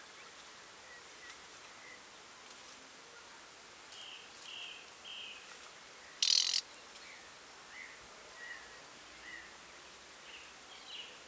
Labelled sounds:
Marsh Warbler (Acrocephalus palustris)